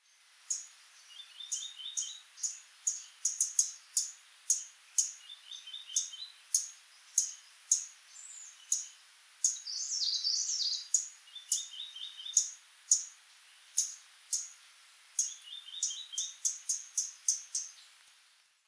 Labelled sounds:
Fire-breasted Flowerpecker (Dicaeum ignipectus)
- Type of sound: call
- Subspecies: ignipectus
- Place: Phou Sam Soum, Xiangkhouang Province, Laos
- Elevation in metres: 2400
- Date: 2021-01-19 09:00